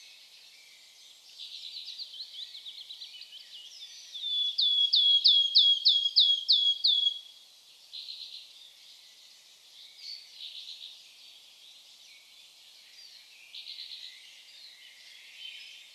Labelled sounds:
Wood Warbler (Phylloscopus sibilatrix)
- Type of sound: song